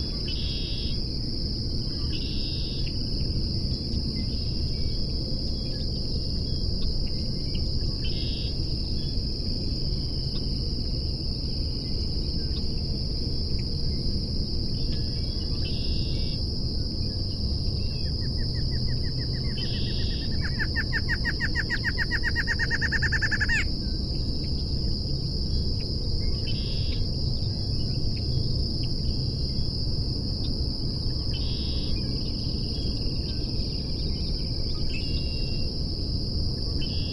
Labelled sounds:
Barred Antshrike (Thamnophilus doliatus)